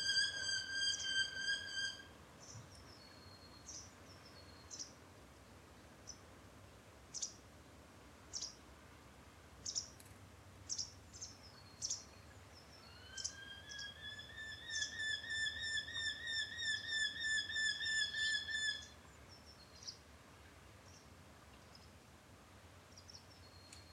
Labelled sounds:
Eurasian Hobby (Falco subbuteo)